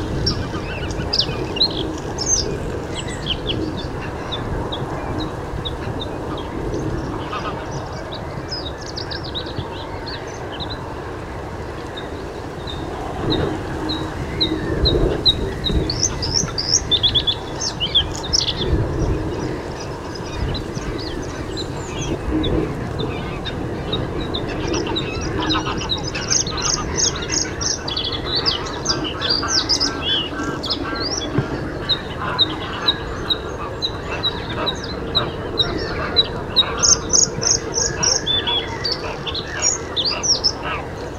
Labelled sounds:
Bluethroat (Luscinia svecica)
- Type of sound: call